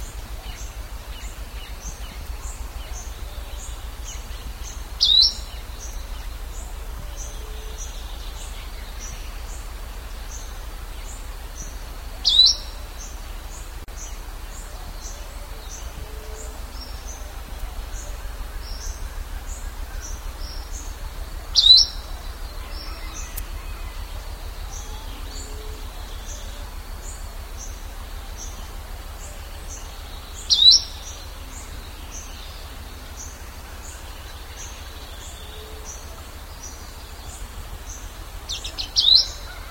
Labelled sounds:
Forest Elaenia (Myiopagis gaimardii)
- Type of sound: call